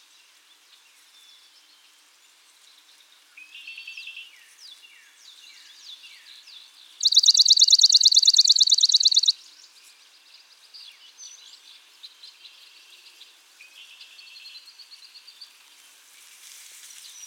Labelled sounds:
Swamp Sparrow (Melospiza georgiana)
- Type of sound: song